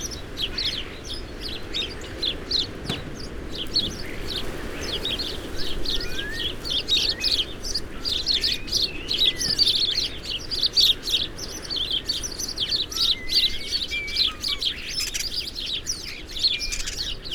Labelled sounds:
Common Starling (Sturnus vulgaris)
- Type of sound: call